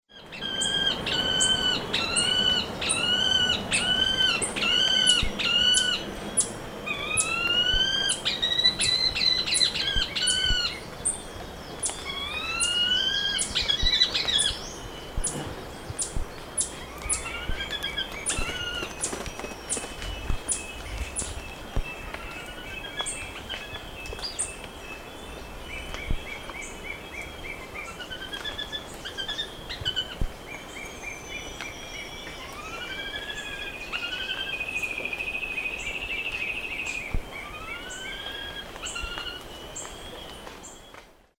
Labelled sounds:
Greater Scythebill (Drymotoxeres pucheranii)
- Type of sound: call
- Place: Napo: upper Cordillera de los Huacamayos, Ecuador
- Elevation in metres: 2250